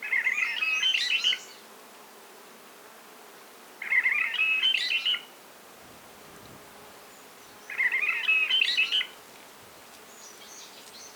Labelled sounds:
Reunion Bulbul (Hypsipetes borbonicus)
- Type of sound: song